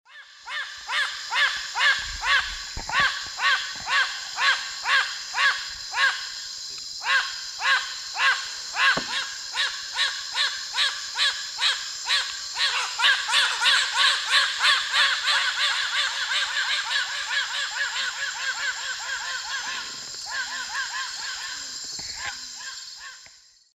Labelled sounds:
Festive Amazon (Amazona festiva)
- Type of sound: flight call
- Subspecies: festiva
- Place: Sucumbíos: Imuyacocha (Lagartococha), Ecuador
- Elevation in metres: 190